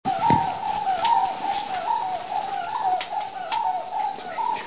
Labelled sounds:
Marbled Wood Quail (Odontophorus gujanensis)
- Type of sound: song
- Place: La Selva Lodge, Sucumbios/Napo, Ecuador
- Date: 1996-07-12